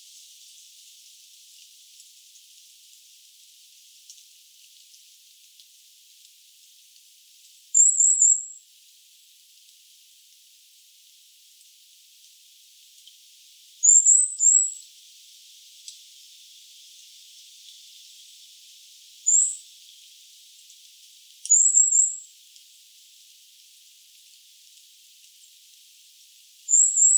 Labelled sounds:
Goldcrest (Regulus regulus)
- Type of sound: call